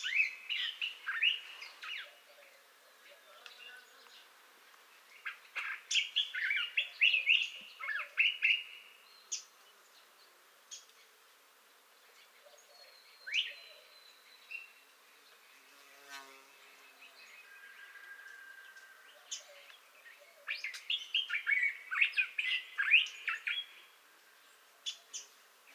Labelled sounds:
Curve-billed Thrasher (Toxostoma curvirostre)